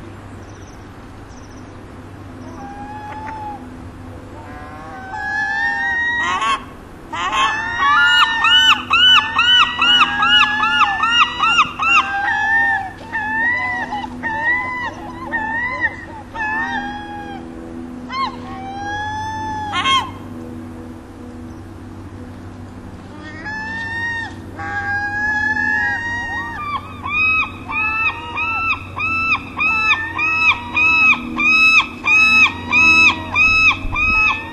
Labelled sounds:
Glaucous-winged Gull (Larus glaucescens)
- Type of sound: call